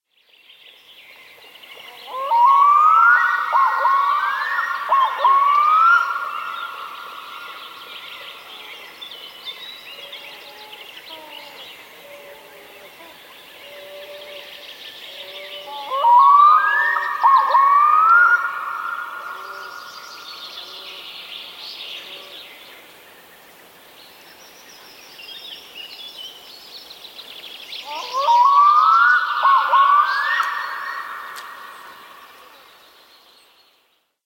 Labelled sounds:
Black-throated Loon (Gavia arctica)
- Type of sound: song
- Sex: male
- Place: Appuljärvi, Vehmaa, Vakka-Suomi, Finland
- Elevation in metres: 30
- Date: 2005-07-02 07:00